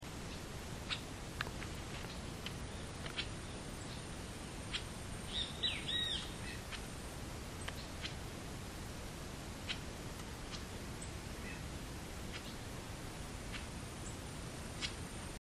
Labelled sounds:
Diademed Tanager (Stephanophorus diadematus)
- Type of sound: call
- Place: PARNA da Lagoa do Peixe, Tavares, Rio Grande do Sul, Brazil
- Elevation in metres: 0
- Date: 2011-09-21 08:00
- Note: In border of forest adjacent to the Lagoa do Peixe